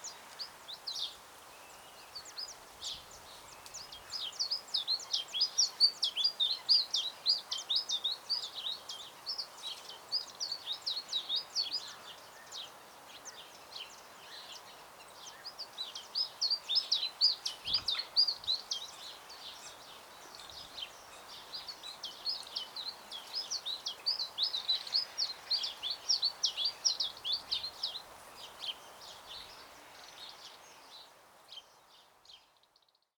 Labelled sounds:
Common Chiffchaff (Phylloscopus collybita)
- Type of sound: song